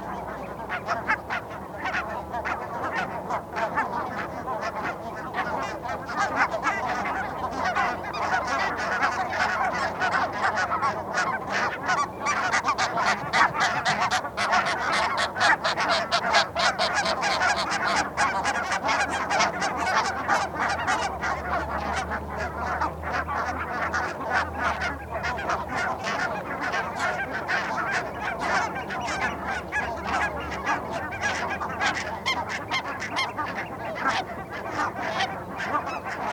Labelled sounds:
Barnacle Goose (Branta leucopsis)